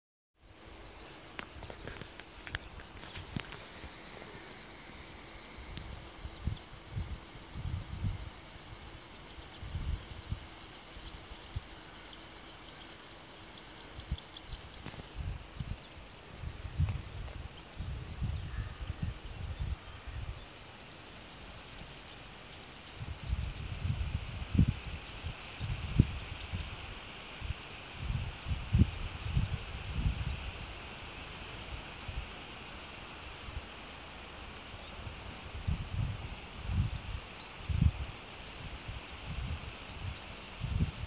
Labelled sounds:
River Warbler (Locustella fluviatilis)
- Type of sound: song
- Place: Dendermonde, Oost-Vlaanderen, Vlaanderen, Belgium
- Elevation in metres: 0
- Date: 2017-05-31 20:00